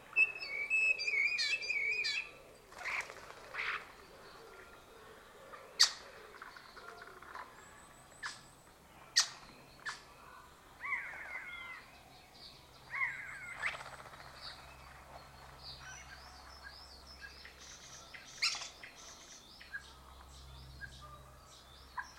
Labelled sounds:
Common Starling (Sturnus vulgaris)
- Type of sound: song